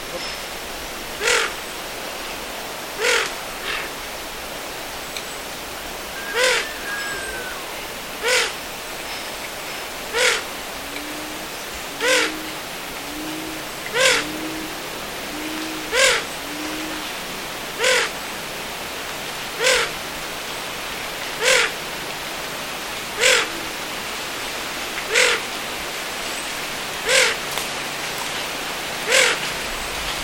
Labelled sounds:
Bay Coucal (Centropus celebensis)
- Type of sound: call
- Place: Gunung Mahawu, Minahasa, North Sulawesi, Indonesia
- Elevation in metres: 1300
- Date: 2015-09-26 08:30